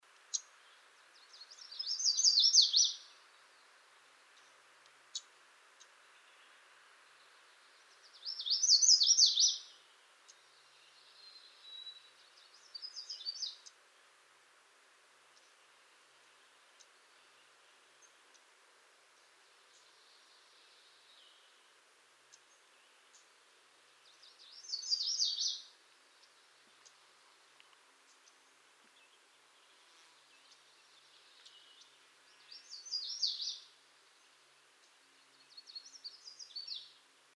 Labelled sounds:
Red-faced Warbler (Cardellina rubrifrons)
- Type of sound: call, song
- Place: Heliograph Peak, Pinaleno Mtns, Graham County, Arizona, United States
- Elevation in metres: 2700
- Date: 2016-05-20 09:46